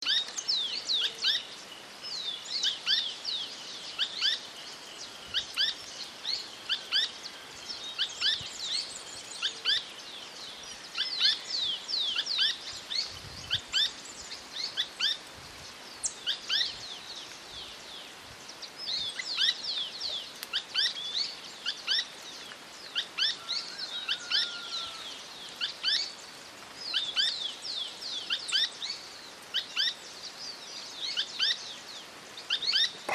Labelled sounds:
Azara's Spinetail (Synallaxis azarae)
- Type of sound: song
- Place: Provincia de Imbabura, Ecuador
- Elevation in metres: 2400
- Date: 2018-02-24 06:30